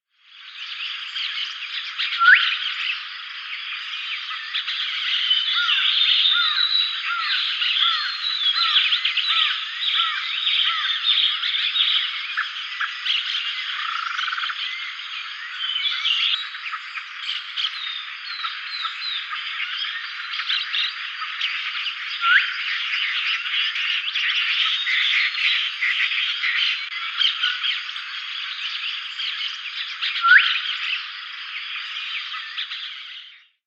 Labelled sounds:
Pale-browed Tinamou (Crypturellus transfasciatus)
- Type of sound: song
- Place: Cerro Blanco, Chongon, Guayas 600 -, Ecuador
- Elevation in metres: 1000
- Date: 1993-12-30 07:00